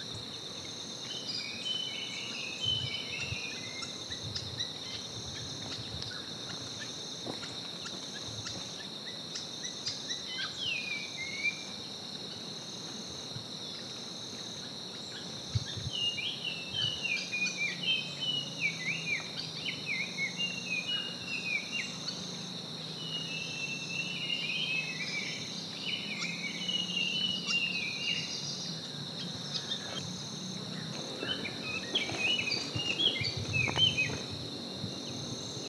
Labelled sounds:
Streak-breasted Fantail (Rhipidura dedemi)
- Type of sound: call, song
- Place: Seram: Trans Seram Highway, top of pass, Indonesia
- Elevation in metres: 1200
- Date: 2012-08-25 10:00
- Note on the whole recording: Several birds interacting